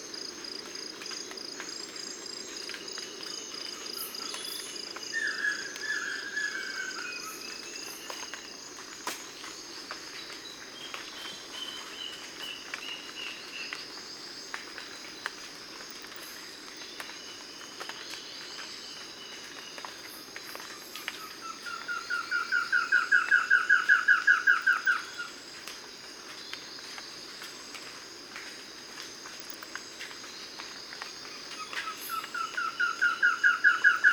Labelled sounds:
Buff-throated Woodcreeper (Xiphorhynchus guttatus)